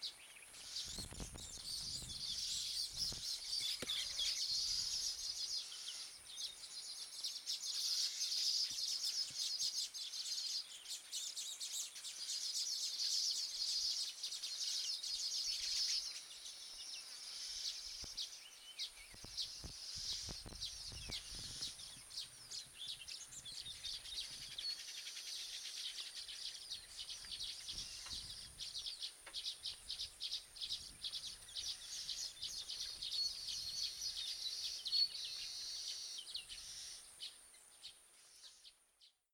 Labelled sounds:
Baya Weaver (Ploceus philippinus)